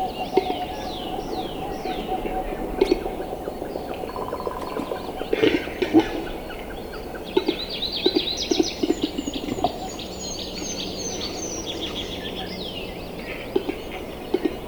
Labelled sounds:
Western Capercaillie (Tetrao urogallus)